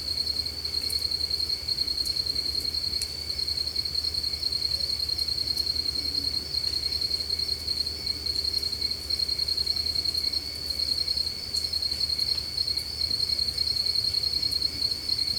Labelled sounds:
Mottled Owl (Strix virgata)